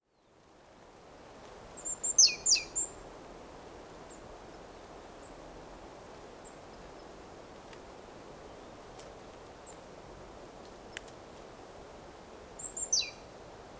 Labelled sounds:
Great Tit (Parus major)
- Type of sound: alarm call
- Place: Naturpark Stromberg-Heuchelberg, Baden-Württemberg, Germany
- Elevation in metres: 300
- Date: 2016-11-28 13:30